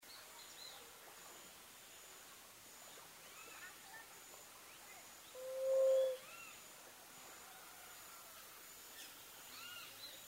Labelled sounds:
Grey-fronted Dove (Leptotila rufaxilla)
- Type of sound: song
- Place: Finca San Jorge, Morelia/Caquetá, Colombia
- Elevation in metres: 240
- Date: 2021-02-23 09:30